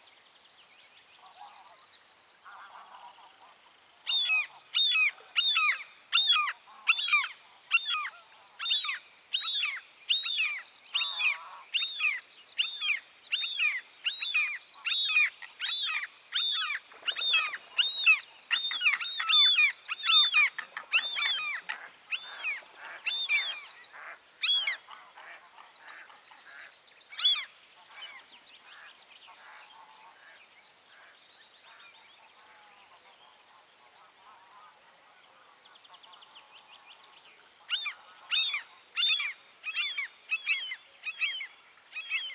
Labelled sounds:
Common Gull (Larus canus)
- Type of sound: alarm call